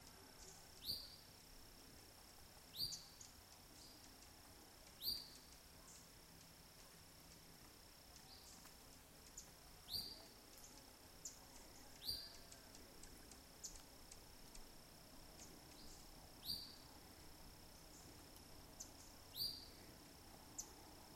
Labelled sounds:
La Sagra's Flycatcher (Myiarchus sagrae)
- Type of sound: call
- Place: W side of Palpite, N of Playa Larga, Zapata, Cuba
- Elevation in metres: 3
- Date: 2010-12-07 09:30